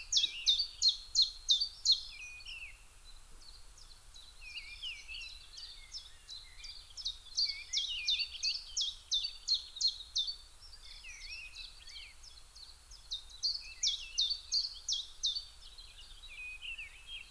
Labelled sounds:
Common Chiffchaff (Phylloscopus collybita)
- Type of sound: song